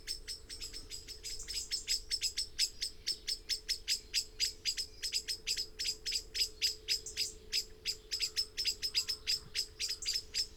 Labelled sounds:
Common Blackbird (Turdus merula)
- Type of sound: alarm call, call, flight call
- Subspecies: merula
- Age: adult
- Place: Ryedale District, (near West Lutton), North Yorkshire, England, United Kingdom
- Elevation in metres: 100
- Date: 2020-10-18 07:24